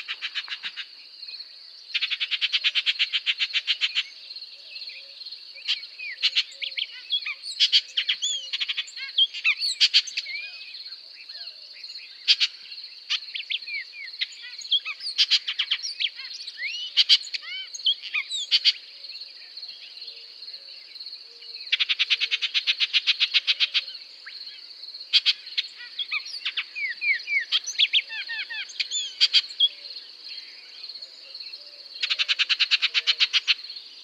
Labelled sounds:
Bullock's Oriole (Icterus bullockii)